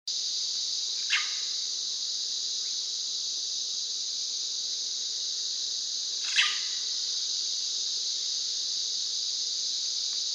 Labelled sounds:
Tooth-billed Bowerbird (Scenopoeetes dentirostris)
- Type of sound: call
- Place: Mount Hypipamee NP, Atherton Tableland Qld, Australia
- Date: 2011-12-24 08:12